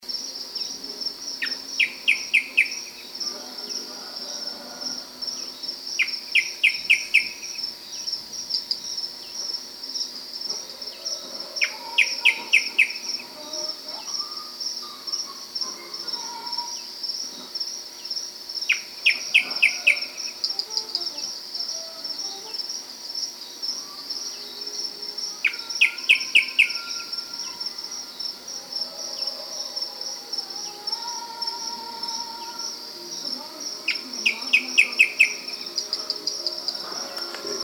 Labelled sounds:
Band-tailed Hornero (Furnarius figulus)
- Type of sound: call
- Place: Serra de Baturite, Ceara, Brazil
- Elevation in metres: 550
- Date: 1998-03-17 05:11
- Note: grounds of Hotel Remansos